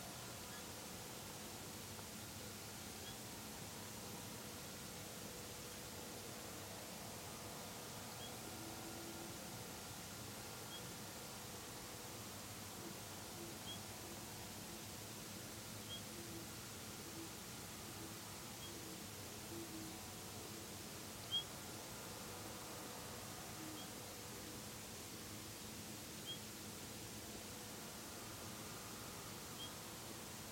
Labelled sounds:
Trumpeter Finch (Bucanetes githagineus)
- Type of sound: call, flight call, nocturnal flight call
- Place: Province de Boulemane, Fès-Meknès, Morocco
- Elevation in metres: 950
- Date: 2020-05-07 01:35